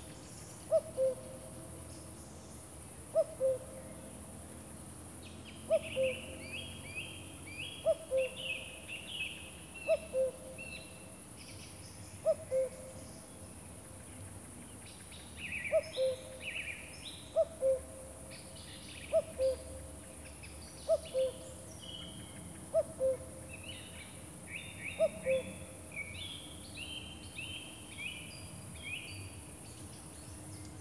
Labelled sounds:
Common Cuckoo (Cuculus canorus)